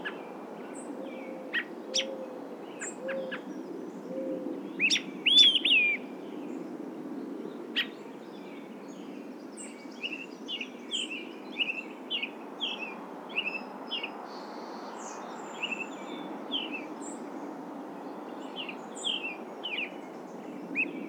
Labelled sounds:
Olive-sided Flycatcher (Contopus cooperi)
- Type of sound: song